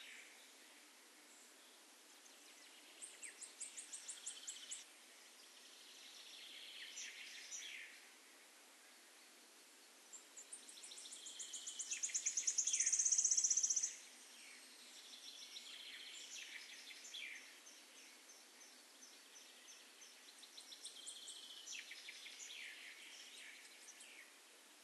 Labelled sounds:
Greater Spotted Eagle (Clanga clanga)
- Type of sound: call